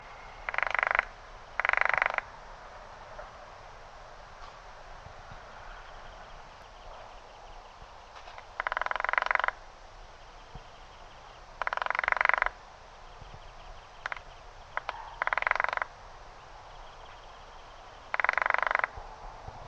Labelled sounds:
Arizona Woodpecker (Leuconotopicus arizonae)
- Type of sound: drumming
- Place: Madera Canyon area, AZ, United States
- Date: 2007-02-16 10:45
- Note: ID certainty 100%. (Archiv. tape 500 side A track 203 seq. A)